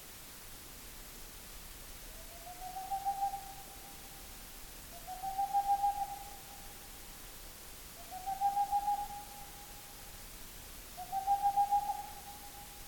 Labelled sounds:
Boreal Owl (Aegolius funereus)
- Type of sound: song